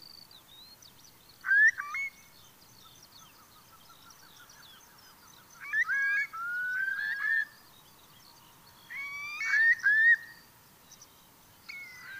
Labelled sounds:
Eurasian Curlew (Numenius arquata)
- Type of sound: nocturnal flight call